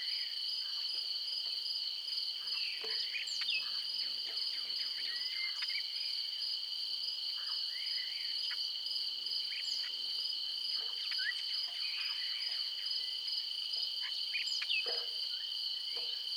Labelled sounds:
Hooded Oriole (Icterus cucullatus)